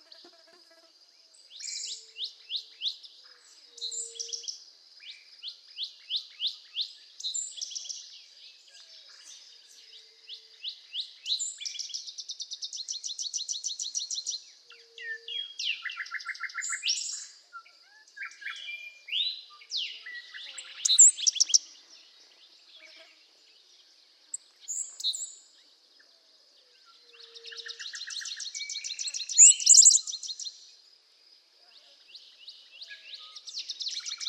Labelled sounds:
Rufous-capped Warbler (Basileuterus rufifrons)
- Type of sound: song